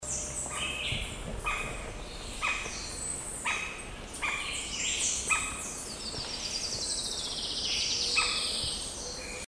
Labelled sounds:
Puerto Rican Woodpecker (Melanerpes portoricensis)
- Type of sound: call
- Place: Rio Abajo State Forest, Puerto Rico
- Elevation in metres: 330
- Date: 2009-03-30 09:45